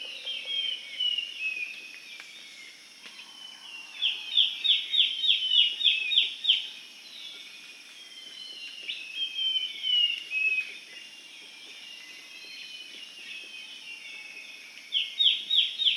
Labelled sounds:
Moustached Babbler (Malacopteron magnirostre)